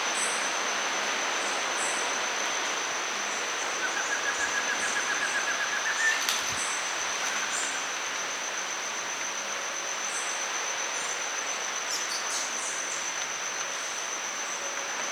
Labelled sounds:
Black-crowned Antshrike (Thamnophilus atrinucha)
- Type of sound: song